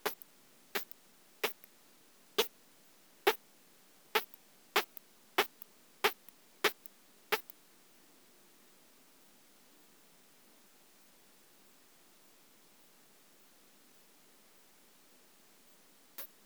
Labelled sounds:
Large Speckled Bush-cricket (Isophya pyrenaea)
- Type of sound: calling song